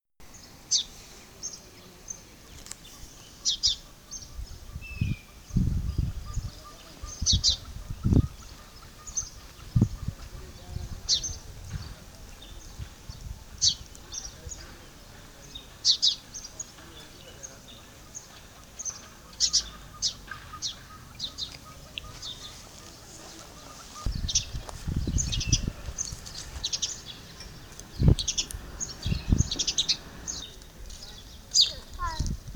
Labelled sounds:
House Sparrow (Passer domesticus)
- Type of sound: call, song
- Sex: male
- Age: adult
- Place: University Campus, Maiduguri, Borno, Nigeria
- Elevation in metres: 340
- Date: 2020-10-29 09:30